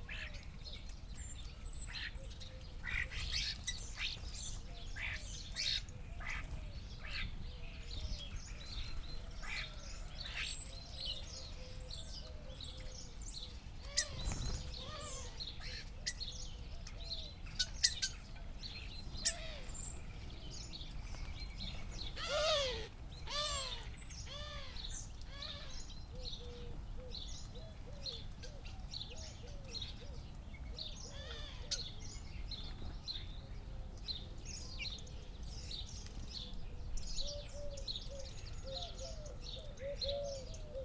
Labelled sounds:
Common Starling (Sturnus vulgaris)
- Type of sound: call